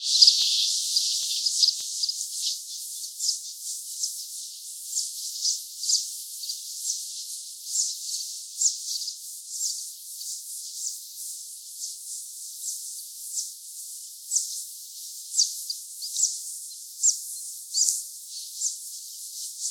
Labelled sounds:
Temminck's Stint (Calidris temminckii)
- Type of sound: flight call
- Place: Hyères, Var, Provence-Alpes-Côte d'Azur, France
- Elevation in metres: 0
- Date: 2017-04-28 09:00